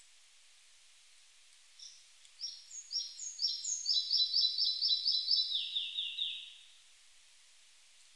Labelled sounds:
Red-breasted Flycatcher (Ficedula parva)
- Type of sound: song
- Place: Gmina Lutowiska, Powiat bieszczadzki, Podkarpackie, Poland
- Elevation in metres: 800
- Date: 2020-05-19 21:50